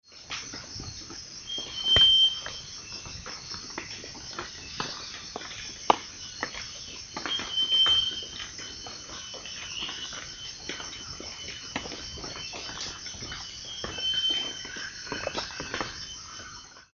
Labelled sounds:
Rufous-winged Philentoma (Philentoma pyrhoptera)
- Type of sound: song
- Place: Sungai Kelay, Berau District, East Kalimantan, Indonesia
- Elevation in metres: 150
- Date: 2007-05-21 6:45